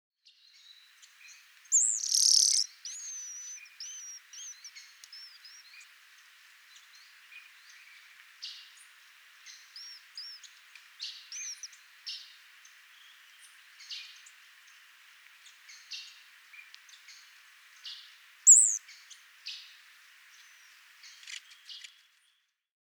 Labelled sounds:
Variegated Flycatcher (Empidonomus varius)
- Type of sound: song
- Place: Calilegua NP, Jujuy, Argentina
- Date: 2013-10-21 09:00